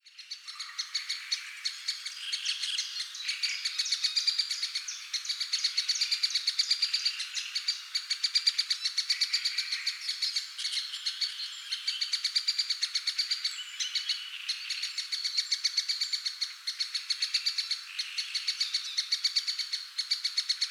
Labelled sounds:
Lesser Spotted Woodpecker (Dryobates minor)
- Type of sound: alarm call, call
- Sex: male
- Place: Gmina Wołów (near Białawy Małe), wołowski, Województwo dolnośląskie, Poland
- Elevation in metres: 100
- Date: 2017-05-21 10:00
- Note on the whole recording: High and low pass filter